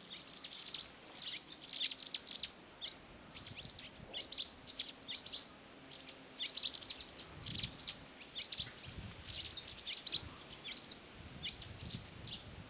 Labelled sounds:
Barn Swallow (Hirundo rustica)